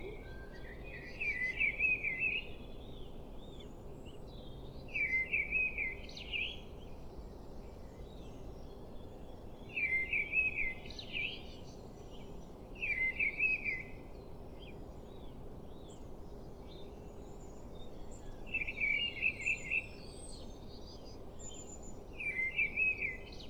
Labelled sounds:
Mistle Thrush (Turdus viscivorus)
- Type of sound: song
- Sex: male
- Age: adult
- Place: Great Britain (near Huddersfield), West Yorkshire, England, United Kingdom
- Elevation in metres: 150
- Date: 2022-04-14 06:09